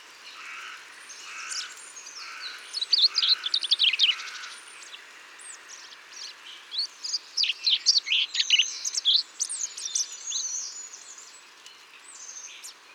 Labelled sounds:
Common Chaffinch (Fringilla coelebs)
- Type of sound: song